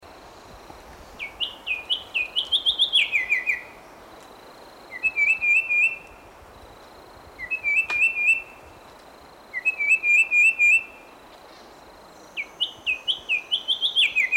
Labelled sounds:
Mountain Mouse-warbler (Origma robusta)
- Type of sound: song
- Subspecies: robusta
- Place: "Ambua Lodge" area, Southern Highlands Province, Papua New Guinea
- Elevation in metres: 2440
- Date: 1996-08-10
- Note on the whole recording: Reference: NG4: 1:05:55-1:07:10